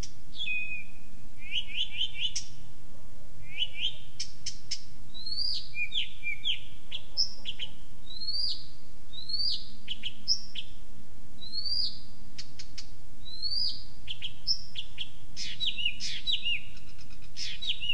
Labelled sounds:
Blyth's Reed Warbler (Acrocephalus dumetorum)
- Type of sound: song